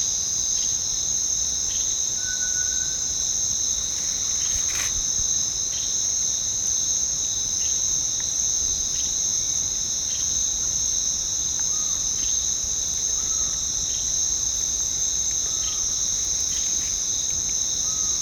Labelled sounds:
Thicket Tinamou (Crypturellus cinnamomeus)
- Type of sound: song